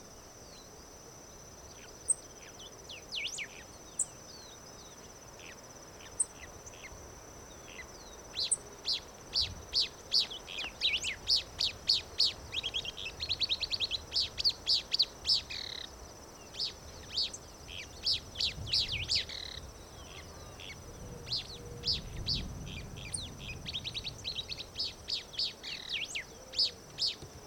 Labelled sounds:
Pale-breasted Spinetail (Synallaxis albescens)